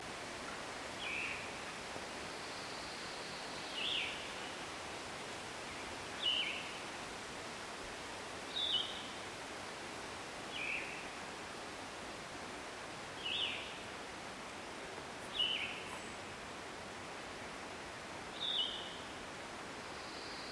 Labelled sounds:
Yellow-throated Vireo (Vireo flavifrons)
- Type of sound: song
- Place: Carlisle, Middlesex, Massachusetts, United States
- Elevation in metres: 50
- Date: 2013-06-08 16:30
- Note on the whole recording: Individual singing for several days in this location by a small wetland in the Carlisle section of Estabrook Woods